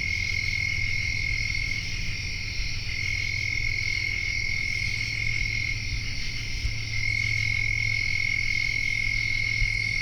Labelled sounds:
Davis's Tree Cricket (Oecanthus exclamationis)
- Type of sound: calling song